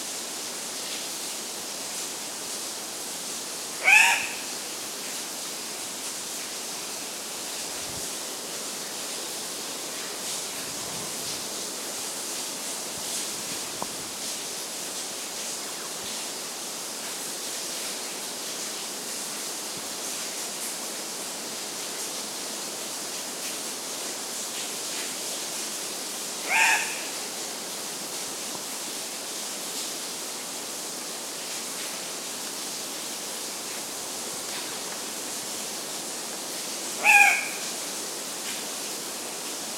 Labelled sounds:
Andean Cock-of-the-rock (Rupicola peruvianus)
- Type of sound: call